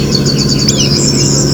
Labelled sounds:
Red-throated Pipit (Anthus cervinus)
- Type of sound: flight call
- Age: adult
- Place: Vinon-sur-Verdon, Var, Provence-Alpes-Côte d'Azur, France
- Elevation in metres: 260
- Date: 2021-04-25 09:30
- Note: Cri de vol d'un migrant perché sur un platane